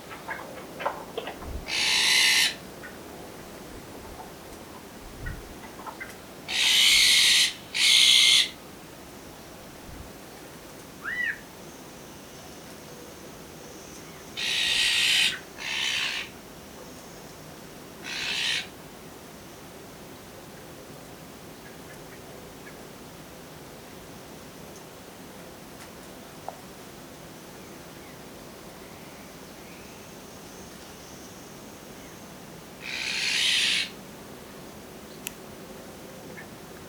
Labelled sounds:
Iberian Magpie (Cyanopica cooki)
- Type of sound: call